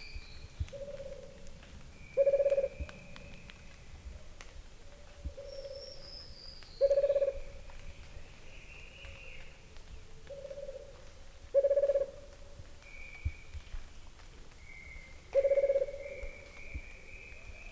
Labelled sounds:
Rufous-capped Motmot (Baryphthengus ruficapillus)
- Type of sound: song